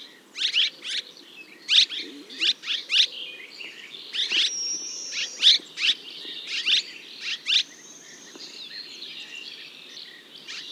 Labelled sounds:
Red-rumped Swallow (Cecropis daurica)
- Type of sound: call